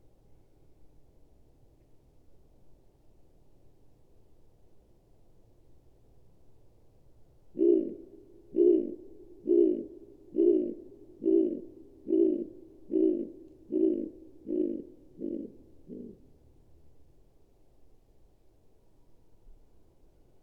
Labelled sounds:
Great Grey Owl (Strix nebulosa)
- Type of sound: song